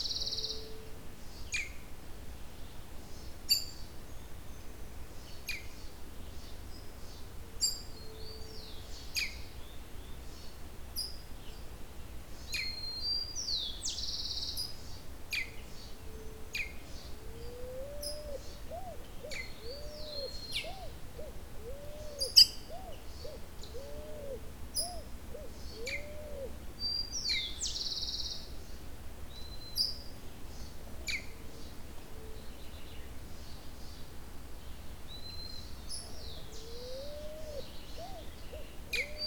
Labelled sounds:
Blue-grey Saltator (Saltator coerulescens)